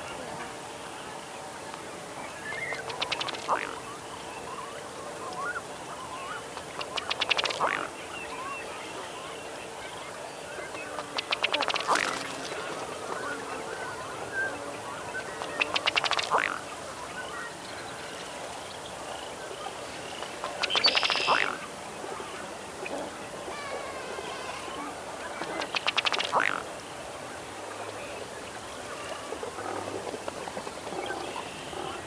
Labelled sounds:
Ruddy Duck (Oxyura jamaicensis)
- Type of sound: call